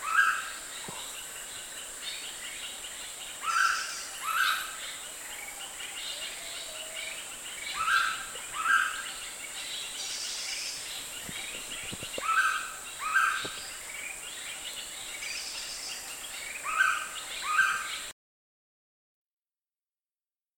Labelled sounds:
Blue-winged Pitta (Pitta moluccensis)
- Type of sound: call